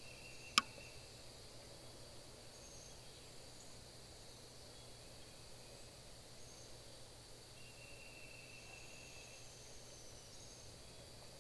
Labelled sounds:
Red-shouldered Hawk (Buteo lineatus)
- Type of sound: call